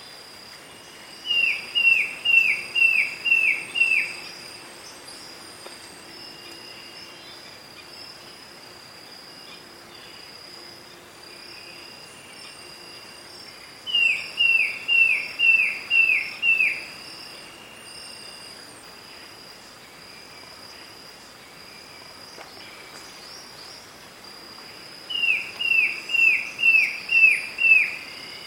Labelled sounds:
Blue-lored Antbird (Percnostola immaculata)
- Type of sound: song